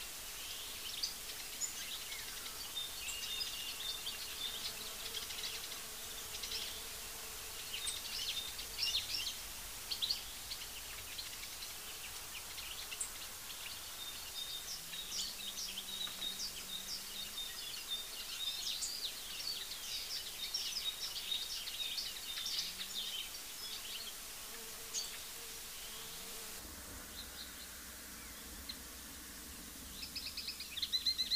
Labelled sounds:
Common Linnet (Linaria cannabina)